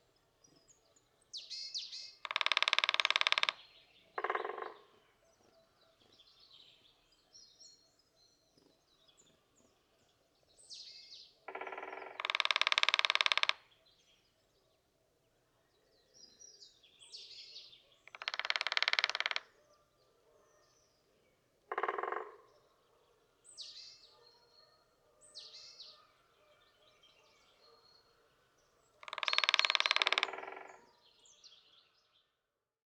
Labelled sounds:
Lesser Spotted Woodpecker (Dryobates minor)
- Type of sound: drumming